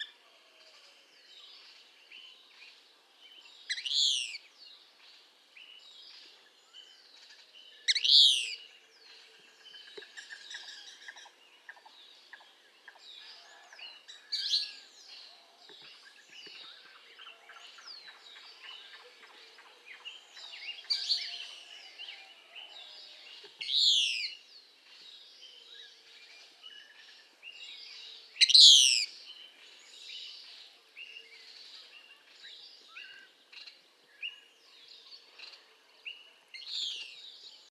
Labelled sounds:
Thick-billed Kingbird (Tyrannus crassirostris)